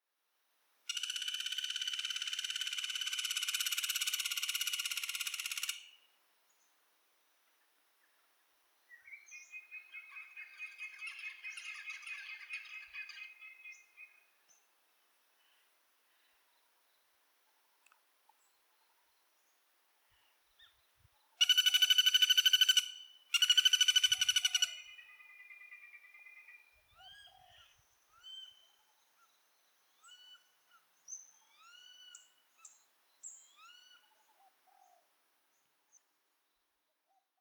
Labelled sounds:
Common Flameback (Dinopium javanense)
- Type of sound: call
- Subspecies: intermedium
- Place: Ban Na Seuk forest, Thaphangthong, Savannakhet, Laos
- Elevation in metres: 170
- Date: 2022-01-29 07:20